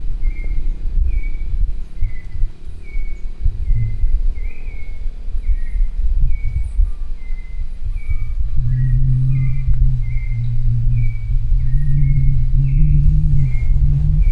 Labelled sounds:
Pale-vented Thrush (Turdus obsoletus)
- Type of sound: song
- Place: RNA Arrierito Antioqueño, Anorí, Antioquia, Colombia
- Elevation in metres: 1800
- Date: 2017-04-06 17:30
- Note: ID not 100% sure